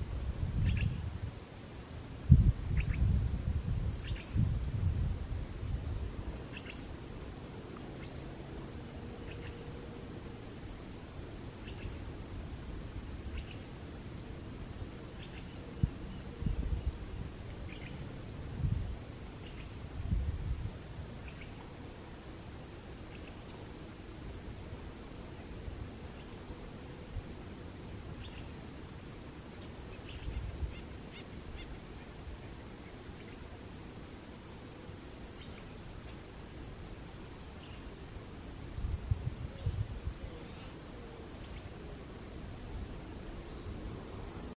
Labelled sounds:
California Thrasher (Toxostoma redivivum)
- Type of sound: call
- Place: Trabuco Canyon, Orange County, California, United States
- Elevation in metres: 400
- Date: 2017-08-20 16:00
- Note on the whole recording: Habitat is coastal sage scrub with groves of California Sycamores and Coast Live Oaks. Recording was made in an area filled with Prickly Pear Cactus, California Sagebrush, and tall dry grasses. There are two vocalizations I don't recognize: the first is a 2-to-3-note alarm(?) call (sounds like a liquid "choo-choo" to my ears), and the second is a high-pitched and long "see" note. UPDATE, 9/14/2017: Made a similar recording with California Thrasher in sight, so I'm changing this from Bewick Wren's begging call to California Thrasher call